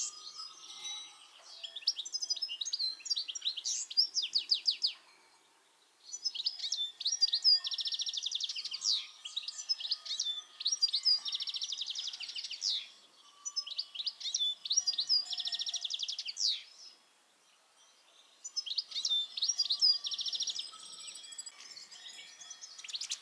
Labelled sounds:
European Goldfinch (Carduelis carduelis)
- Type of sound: song